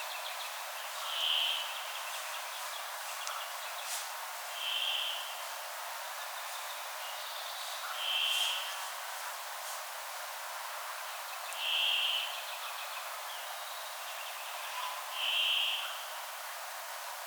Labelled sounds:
Brambling (Fringilla montifringilla)
- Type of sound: call
- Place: Baikal Ringing Station, Tankhoy, Irkutsk, Russian Federation
- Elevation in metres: 440
- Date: 2018-06-09 09:10